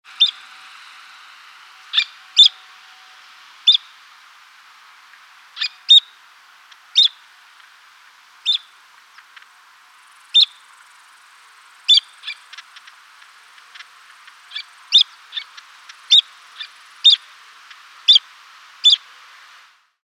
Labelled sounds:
Little Tern (Sternula albifrons)
- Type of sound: begging call, call, flight call
- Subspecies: albifrons
- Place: Gmina Baranów (near Baranów), powiat grodziski, Mazowieckie, Poland
- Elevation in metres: 90
- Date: 2021-08-05 16:00